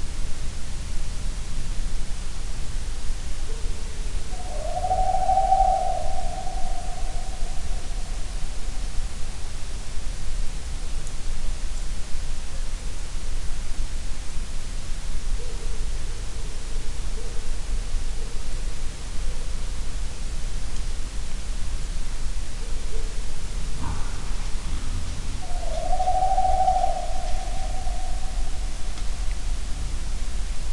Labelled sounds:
Tawny Owl (Strix aluco)